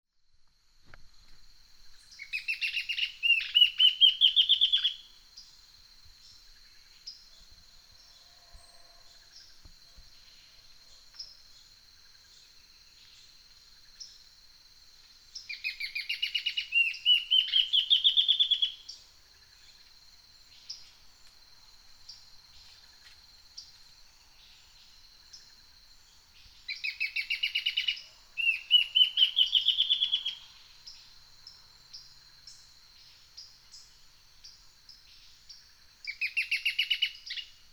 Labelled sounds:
Dusky Antbird (Cercomacroides tyrannina)
- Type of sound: song
- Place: Hopeville, Toledo District, Belize
- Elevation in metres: 10
- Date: 2016-12-12 18:00